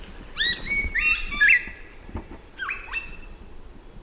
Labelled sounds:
Belford's Melidectes (Melidectes belfordi)
- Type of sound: call
- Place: Near Yabogema, Ibele trail, Papua, Indonesia
- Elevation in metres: 3300
- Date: 2017-10-02 09:30